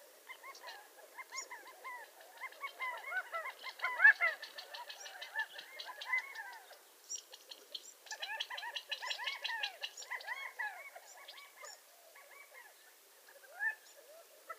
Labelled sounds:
California Quail (Callipepla californica)